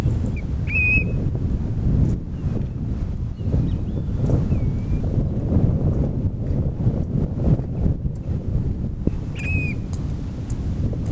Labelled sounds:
Grey Plover (Pluvialis squatarola)
- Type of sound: call
- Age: adult
- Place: Icapuí, Ceará, Brazil
- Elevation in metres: 0
- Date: 2023-02-21 06:30